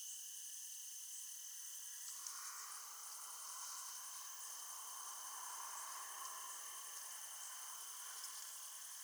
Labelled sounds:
Italian Ornate Bush-cricket (Metaplastes pulchripennis)
- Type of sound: calling song
- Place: Arrondissement de Sartène (near Bonifacio), Corse-du-Sud, Corsica, France
- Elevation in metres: 80
- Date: 2022-07-01 01:00